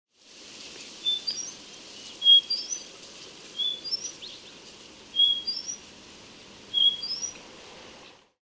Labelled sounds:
Large-billed Leaf Warbler (Phylloscopus magnirostris)
- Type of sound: call
- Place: Horton Plains, Sri Lanka
- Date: 2016-03-24 6:30